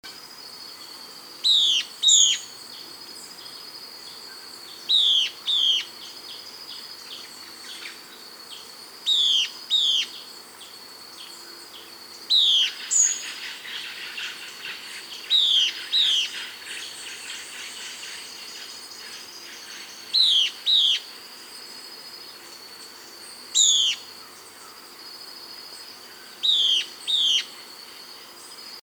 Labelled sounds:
Euler's Flycatcher (Lathrotriccus euleri)
- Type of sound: call
- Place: 6km north of Perequê, RJ, Brazil
- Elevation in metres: 20
- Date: 2002-08-01 09:14
- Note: overgrown cultivation by humid forest